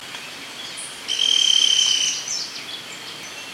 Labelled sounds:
Scale-crested Pygmy Tyrant (Lophotriccus pileatus)
- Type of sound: song
- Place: Finca Monteverde at Olinda II, Merida, Venezuela
- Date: 2000-07-26 06:00
- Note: ID certainty 100%. (Archiv. tape 112 side B track 4 seq. B)